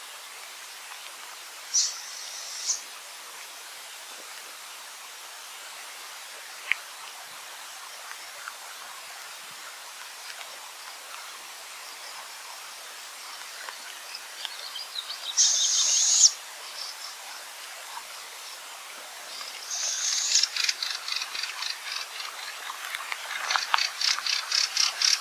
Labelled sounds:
Northern Hawk-Owl (Surnia ulula)
- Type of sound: begging call
- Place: Tolga, Hedmark, Norway
- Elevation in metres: 750
- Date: 2014-06-14 04:00
- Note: begging call from 2 young individuals, parents not seen but juveniles flying around quiet well already and hunting alone